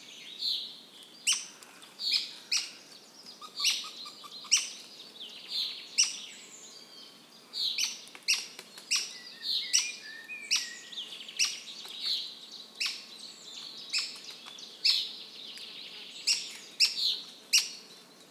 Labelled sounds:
Great Spotted Woodpecker (Dendrocopos major)
- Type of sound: call